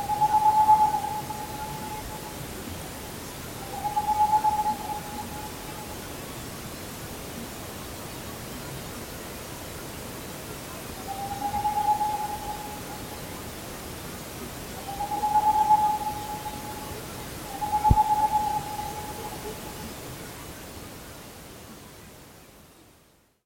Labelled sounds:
Boreal Owl (Aegolius funereus)
- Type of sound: song